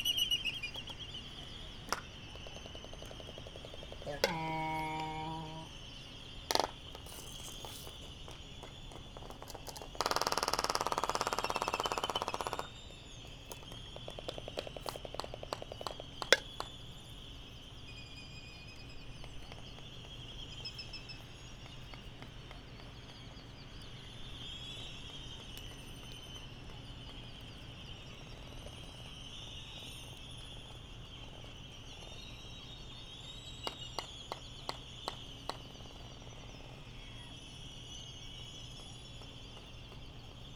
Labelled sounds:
Laysan Albatross (Phoebastria immutabilis)
- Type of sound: call